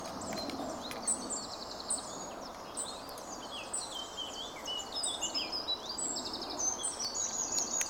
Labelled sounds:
Hawfinch (Coccothraustes coccothraustes)
- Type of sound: call
- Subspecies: coccothraustes
- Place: Diemervijfhoek (near Diemen), Diemen, North Holland, Netherlands
- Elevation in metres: 10
- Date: 2024-04-12 13:30